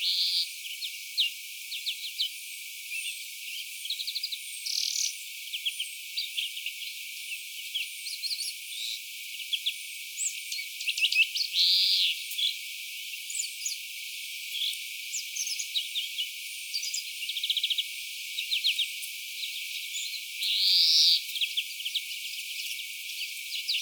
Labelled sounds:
European Greenfinch (Chloris chloris)
- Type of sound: song